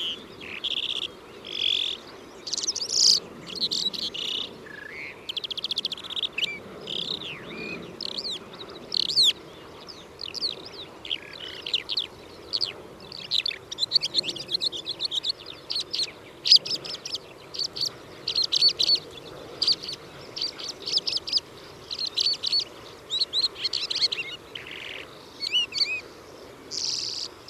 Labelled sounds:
Calandra Lark (Melanocorypha calandra)
- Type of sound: song